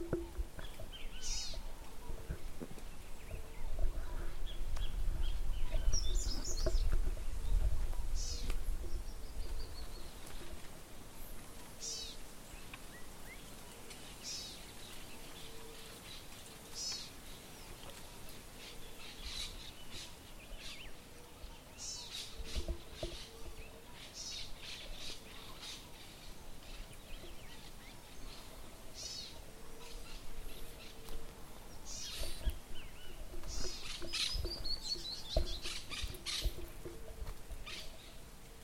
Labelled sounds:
Tropical Gnatcatcher (Polioptila plumbea)
- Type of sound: song
- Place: Distracción, La Guajira, Colombia
- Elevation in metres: 340
- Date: 2016-07-02 15:00
- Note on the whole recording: Several individuals at forest edge of dry forest. Recording distance was 5 meters